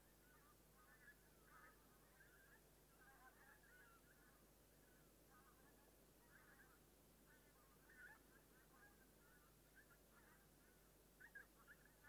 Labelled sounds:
Pink-footed Goose (Anser brachyrhynchus)
- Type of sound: nocturnal flight call